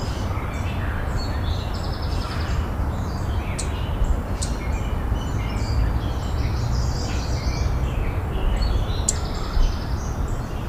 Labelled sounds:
Black-and-white Warbler (Mniotilta varia)
- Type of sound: call